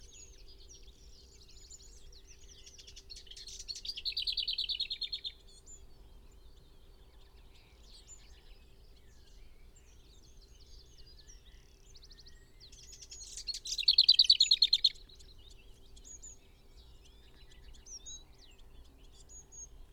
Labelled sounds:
Lesser Whitethroat (Curruca curruca)
- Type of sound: song
- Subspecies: curruca
- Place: Ryedale District, (near West Lutton), North Yorkshire, England, United Kingdom
- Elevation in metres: 100
- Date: 2019-05-01 07:53